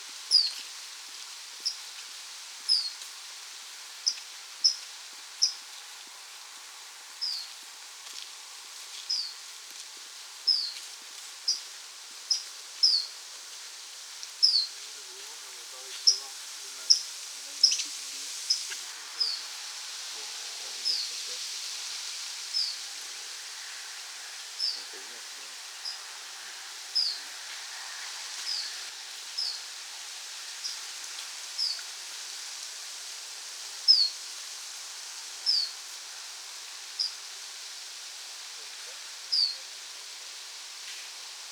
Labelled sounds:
Pine Bunting (Emberiza leucocephalos)
- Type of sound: call, flight call
- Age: juvenile
- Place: Shelekhov, Shelekhovsky District, Irkutskaya oblast', Russian Federation
- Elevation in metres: 460
- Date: 2019-06-28 12:00